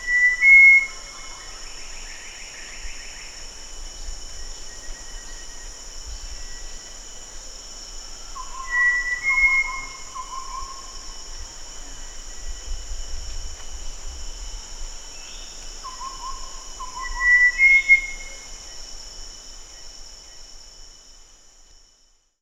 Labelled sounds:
Bornean Wren-Babbler (Ptilocichla leucogrammica)
- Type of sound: song